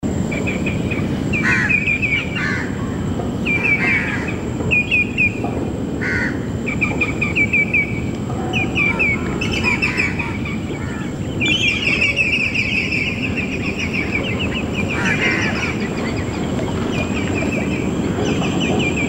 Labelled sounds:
Common Greenshank (Tringa nebularia)
- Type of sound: alarm call, call
- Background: house crow (Corvus splendens), Pacific Golden Plover (Pluvialis fulva)
- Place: Sungei Buloh Wetland Reserve, Singapore
- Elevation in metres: 10
- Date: 2016-11-27 10:00
- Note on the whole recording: Pacific Golden Plover (Pluvialis fulva) can be heard at 1:01